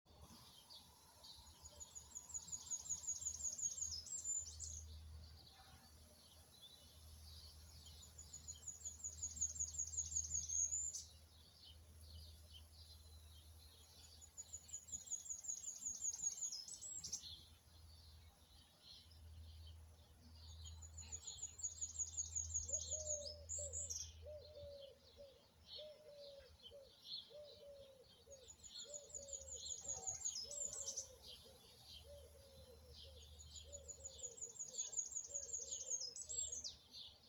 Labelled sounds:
Goldcrest (Regulus regulus)
- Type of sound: song
- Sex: male
- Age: adult
- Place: Arrondissement de Chartres (near Saint-Prest), Eure-et-Loir, Centre-Val de Loire, France
- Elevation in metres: 130
- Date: 2021-04-26 11:47
- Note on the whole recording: Le Roitelet huppé affectionne les conifères où il trouve ça nourriture. Le roitelet est le plus petit oiseau d'Europe. Avec ses 9 cm et ça couleur verdâtre, il est difficile à voir et sa présence et souvent trahis par des cris très aigües (qui peuvent être inaudible par les personnes l'ouïe déficiente), ou par son chant doux